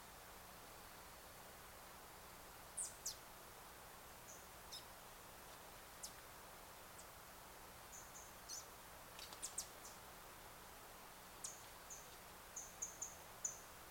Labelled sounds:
Bay-headed Tanager (Tangara gyrola)